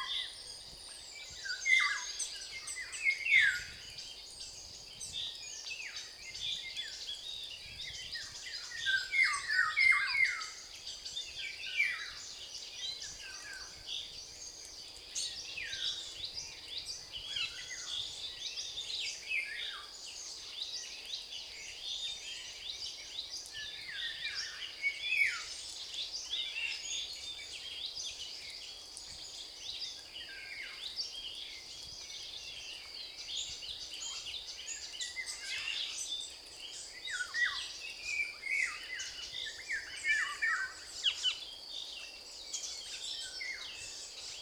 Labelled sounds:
Eurasian Golden Oriole (Oriolus oriolus)